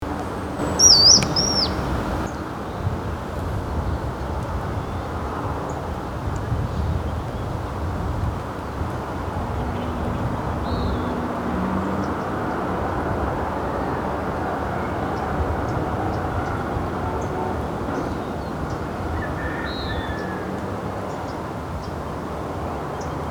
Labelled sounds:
Greenish Elaenia (Myiopagis viridicata)
- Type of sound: song
- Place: Parque Estatal Cerro Punhuato, Mexico
- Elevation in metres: 2200
- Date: 2012-05-13 11:30